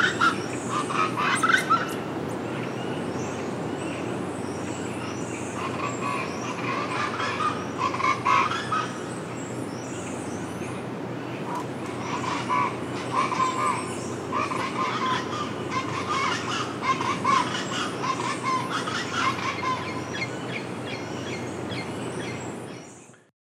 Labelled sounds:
Rufous-vented Chachalaca (Ortalis ruficauda)
- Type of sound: song